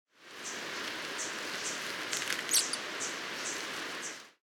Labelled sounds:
White-throated Mountaingem (Lampornis castaneoventris)
- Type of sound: call
- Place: Cabañas los Quetzales, Panama
- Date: 2015-03-02 15:00